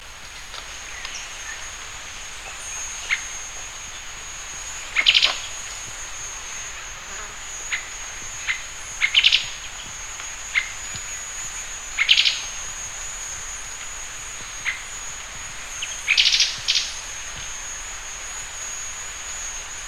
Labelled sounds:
Cinereous Antshrike (Thamnomanes caesius)
- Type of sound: call
- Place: Gareno Lodge, Napo, Ecuador
- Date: 2006-02-17 16:30
- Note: ID certainty 100%. (Archiv. tape 193 side A track 4 seq. A)